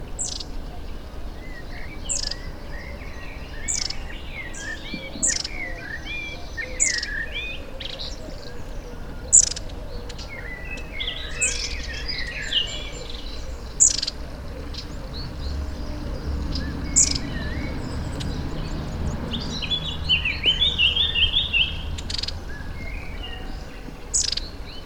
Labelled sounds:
Long-tailed Tit (Aegithalos caudatus)
- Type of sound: call
- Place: Montoussé, Hautes-Pyrénées, Occitanie, France
- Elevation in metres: 550
- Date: 2017-04-05 17:30
- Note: ascamDR05 - Parabole Wildtronics - 65 Montoussé, Nouillan, le 5 avril 2017. Normalized, 17h27